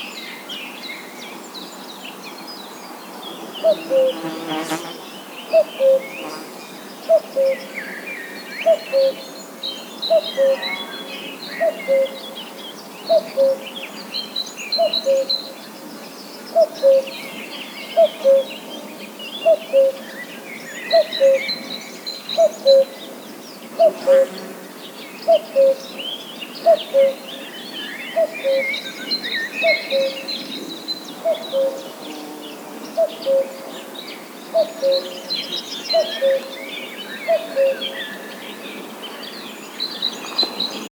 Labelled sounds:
Common Cuckoo (Cuculus canorus)
- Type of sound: song